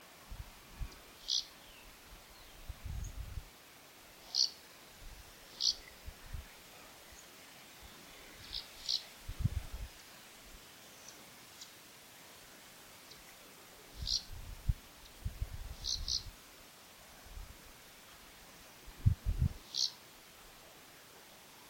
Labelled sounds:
Rufous-vented Yuhina (Yuhina occipitalis)
- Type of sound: call
- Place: Mayodia Pass, Arunachal Pradesh, India
- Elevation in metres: 2400
- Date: 2015-11-23 10:00